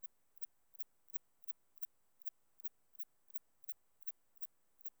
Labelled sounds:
Spiny-legged Bush-cricket (Antaxius spinibrachius)